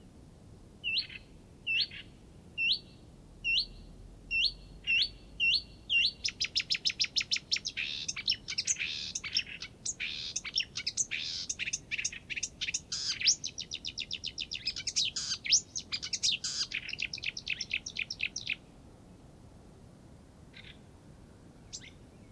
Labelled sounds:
Marsh Warbler (Acrocephalus palustris)
- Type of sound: song